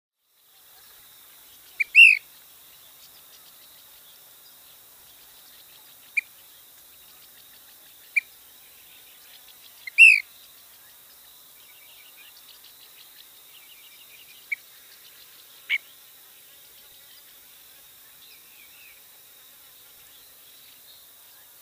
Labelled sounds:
Ash-throated Flycatcher (Myiarchus cinerascens)
- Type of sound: call
- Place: Proctor Valley Rd, San Diego County, California, United States
- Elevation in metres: 170
- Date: 2020-07-03 08:10